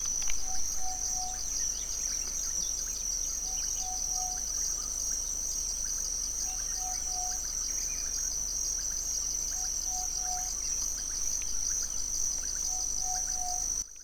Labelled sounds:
Lowland Sooty Boubou (Laniarius leucorhynchus)
- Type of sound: duet
- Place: Ntokou, Park headquarters, Congo (Brazzaville)
- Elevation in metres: 320
- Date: 2023-06-19 06:30